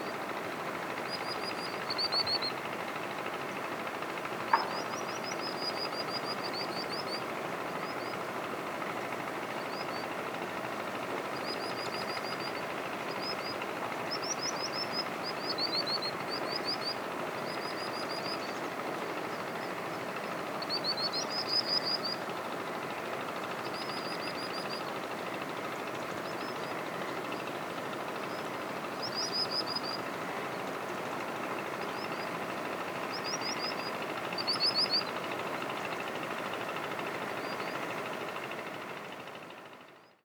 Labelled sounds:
Common Sandpiper (Actitis hypoleucos)